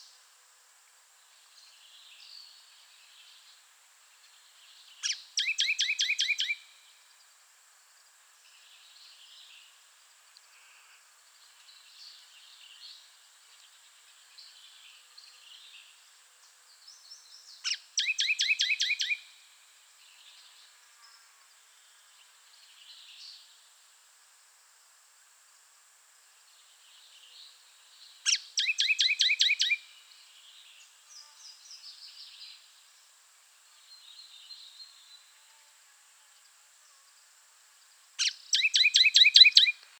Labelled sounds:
Canyon Towhee (Melozone fusca)
- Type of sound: song